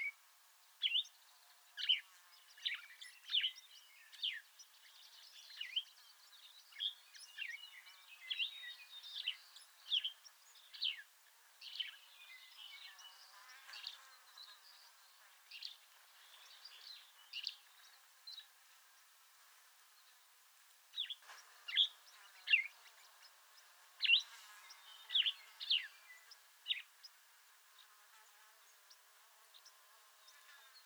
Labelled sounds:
Grey Vireo (Vireo vicinior)
- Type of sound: song